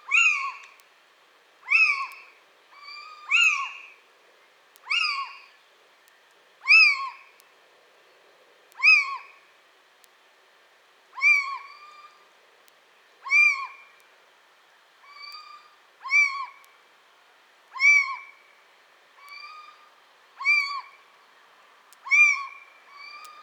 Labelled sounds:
Little Owl (Athene noctua)
- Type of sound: song